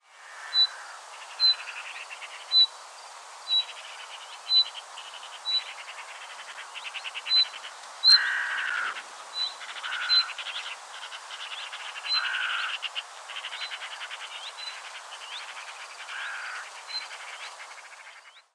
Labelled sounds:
Common Redstart (Phoenicurus phoenicurus)
- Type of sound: call
- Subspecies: samamisicus
- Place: Miankaleh Wildlife Sanctuary, Mazandaran Province, Iran
- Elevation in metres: -20
- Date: 2019-04-24 15:30